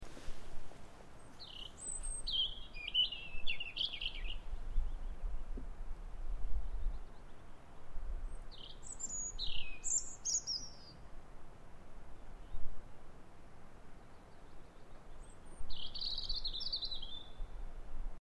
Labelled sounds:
European Robin (Erithacus rubecula)
- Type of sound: song
- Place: Dividal, Troms, Norway
- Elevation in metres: 100
- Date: 2008-05-10 06:00